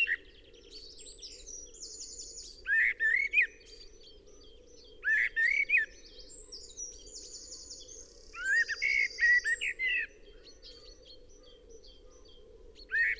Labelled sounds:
Common Blackbird (Turdus merula)
- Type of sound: song